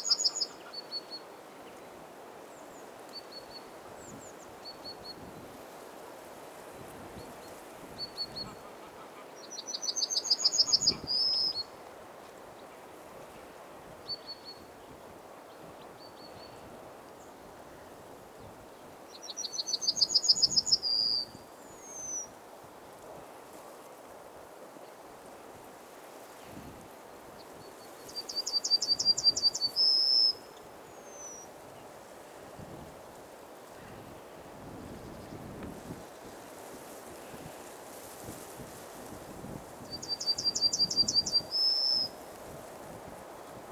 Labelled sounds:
Yellowhammer (Emberiza citrinella)
- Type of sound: song